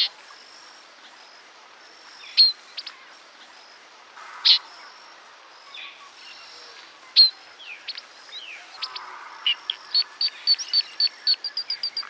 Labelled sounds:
Red-breasted Blackbird (Leistes militaris)